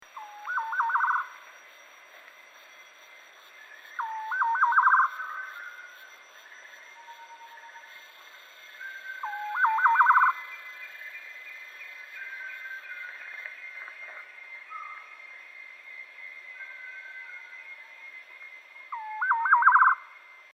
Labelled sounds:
Green Broadbill (Calyptomena viridis)
- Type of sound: song
- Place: Jenut Muda trail. Taman Negara, Pahang, Malaysia
- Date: 2014-05-30 10:00